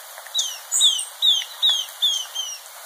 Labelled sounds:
Layard's Woodcreeper (Lepidocolaptes layardi)
- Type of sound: call
- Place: Cristalino Jungle Lodge, MT, Brazil
- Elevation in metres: 260
- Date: 2017-09-30 08:00